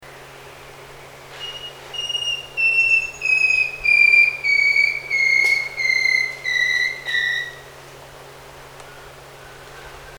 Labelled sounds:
Long-tailed Woodcreeper (Deconychura longicauda)
- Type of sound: song
- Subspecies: zimmeri
- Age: adult
- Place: Parauapebas, Para, Brazil
- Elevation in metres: 440
- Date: 2020-03-06 06:30